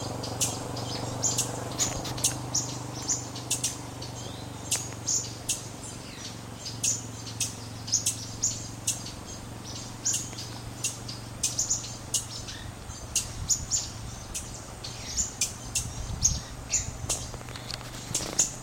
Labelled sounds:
Orange-billed Sparrow (Arremon aurantiirostris)
- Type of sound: alarm call
- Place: Lancetilla Botanical Gardens (Tela), Honduras
- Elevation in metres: 30
- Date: 2018-11-14 15:00